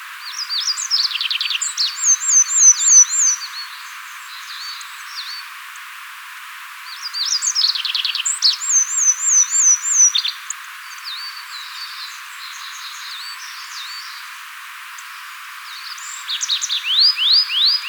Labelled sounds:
Olive-backed Pipit (Anthus hodgsoni)
- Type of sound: song
- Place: Baikal Ringing Station, Tankhoy, Irkutsk, Russian Federation
- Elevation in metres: 440
- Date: 2018-05-18 07:39